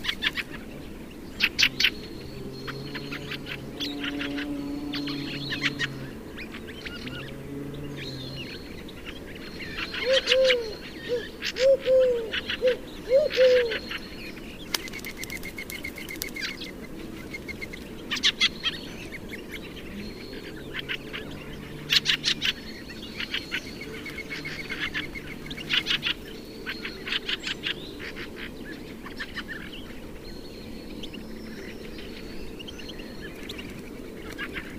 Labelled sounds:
Eurasian Collared Dove (Streptopelia decaocto)